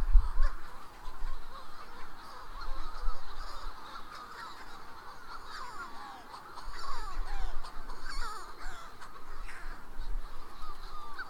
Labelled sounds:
Manx Shearwater (Puffinus puffinus)